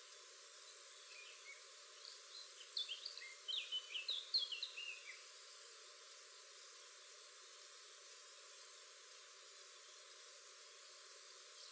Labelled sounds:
Eurasian Blackcap (Sylvia atricapilla)
- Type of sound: song